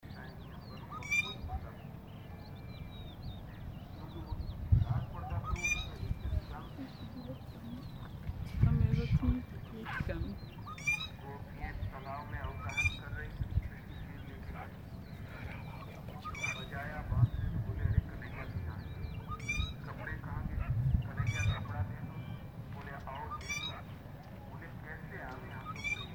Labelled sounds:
Rufous Treepie (Dendrocitta vagabunda)
- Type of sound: call, duet, song
- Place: Varanasi, Chandauli, Uttar Pradesh, India
- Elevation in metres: 70
- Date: 2018-03-17 07:41
- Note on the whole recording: Two Rufous Treepies, one does the loud tu-keyy and the other responded silently shortly "pok". Same birds as XC603707, just flew to different tree. Quite close on a tree. Coordinates not exact (derived out of eBird route)